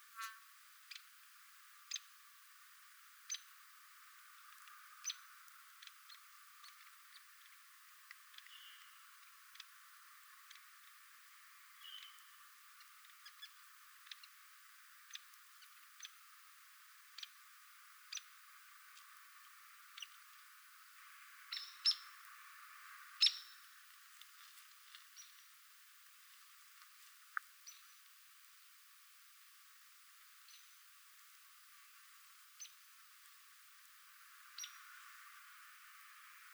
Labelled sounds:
Hairy Woodpecker (Leuconotopicus villosus)
- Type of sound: call